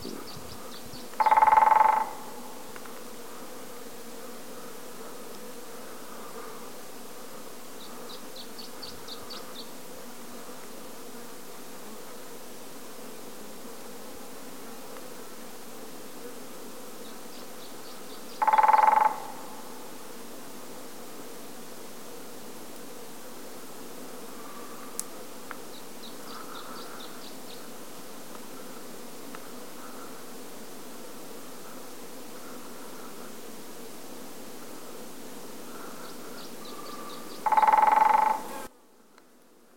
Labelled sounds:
Great Spotted Woodpecker (Dendrocopos major)
- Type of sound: drumming
- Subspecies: thanneri
- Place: Comarca Centro (near Tejeda), Las Palmas, Canarias, Spain
- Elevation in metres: 1000
- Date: 2019-03-12 10:15